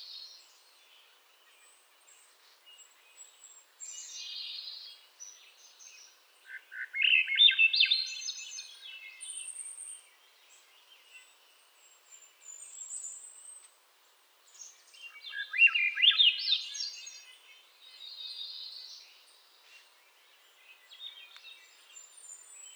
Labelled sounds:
Swainson's Thrush (Catharus ustulatus)
- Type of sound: song